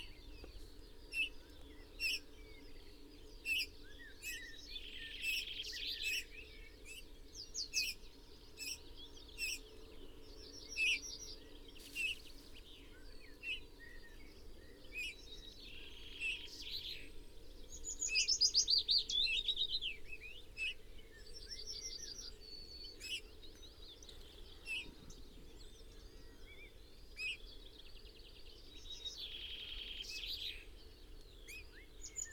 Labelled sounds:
Eurasian Bullfinch (Pyrrhula pyrrhula)
- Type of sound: call
- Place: Ryedale District, (near Helperthorpe), North Yorkshire, England, United Kingdom
- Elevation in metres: 80
- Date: 2019-06-03 04:51